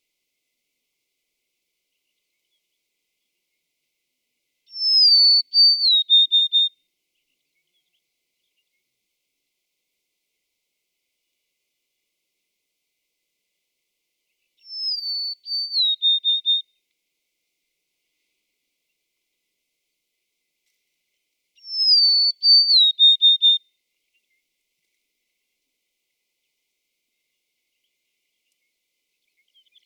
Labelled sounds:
Golden-crowned Sparrow (Zonotrichia atricapilla)
- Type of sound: song